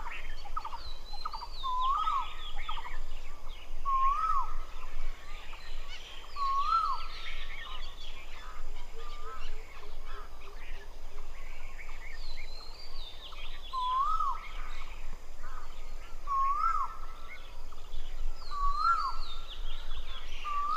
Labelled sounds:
Asian Koel (Eudynamys scolopaceus)
- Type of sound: song